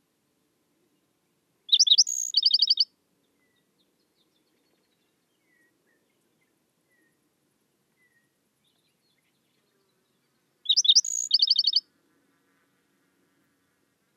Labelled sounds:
Black-throated Sparrow (Amphispiza bilineata)
- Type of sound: song